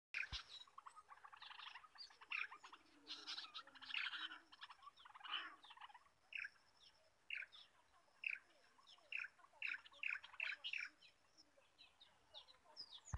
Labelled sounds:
Little Rush Warbler (Bradypterus baboecala)
- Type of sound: call, song
- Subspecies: tongensis
- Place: kwakilusu, oloitoktok, Kenya
- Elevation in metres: 1400
- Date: 2017-11-21 17:29
- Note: black crake heard in the first half of the recording